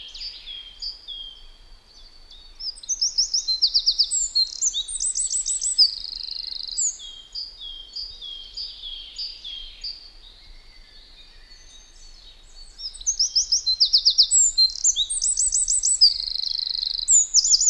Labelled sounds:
Eurasian Wren (Troglodytes troglodytes)
- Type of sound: song